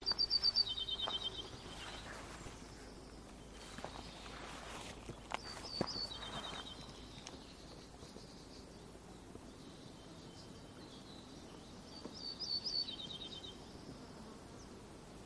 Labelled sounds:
Ortolan Bunting (Emberiza hortulana)
- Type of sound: song
- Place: Altmarkkreis Salzwedel (near Gardelegen), Sachsen-Anhalt, Germany
- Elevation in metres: 60
- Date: 2021-06-05 11:35
- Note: Tascam DR-05X – recording not modified. Habitat: "Drömling" - trees along the roadside